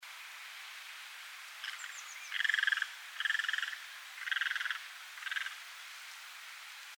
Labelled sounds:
Great Egret (Ardea alba)
- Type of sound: flight call
- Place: Police, Western Pomerania, Poland
- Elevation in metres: 0
- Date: 2020-01-11 12:00